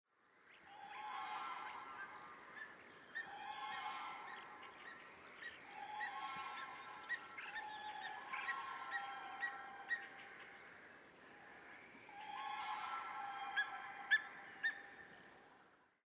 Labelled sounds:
Lesser Spotted Eagle (Clanga pomarina)
- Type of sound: call
- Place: Tykocin, Podlaskie Voivodeship, Poland
- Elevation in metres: 110
- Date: 2019-04-30 12:30
- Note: habitat: meadows in river valley